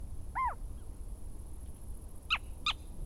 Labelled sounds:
Little Owl (Athene noctua)
- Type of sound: call
- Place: bernissart, Belgium
- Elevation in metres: 20
- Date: 2020-08-10 01:00
- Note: Sounds trap EM172 + ZOOM H5. + 10dB